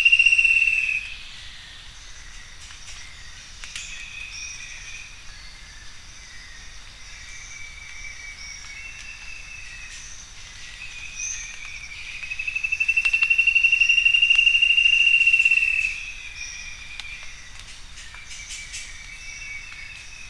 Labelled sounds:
Spot-backed Antshrike (Hypoedaleus guttatus)
- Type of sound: song